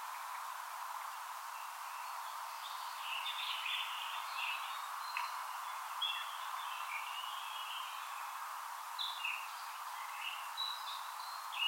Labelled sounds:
Eurasian Blackcap (Sylvia atricapilla)
- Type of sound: song